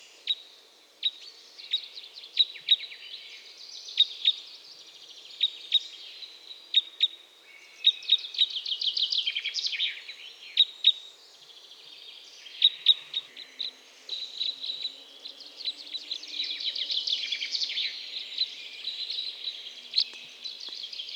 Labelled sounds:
Red Crossbill (Loxia curvirostra)
- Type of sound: flight call
- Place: Grande-Rivière Château, Jura, Bourgogne-Franche-Comté, France
- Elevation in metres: 1100
- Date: 2021-03-31 07:30